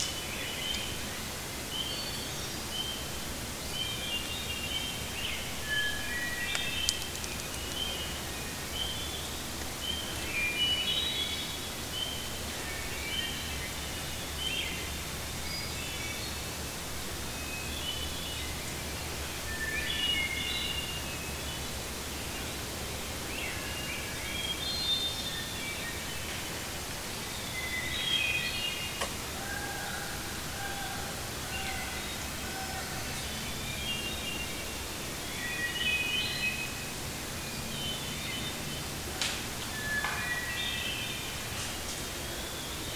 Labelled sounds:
Hermit Thrush (Catharus guttatus)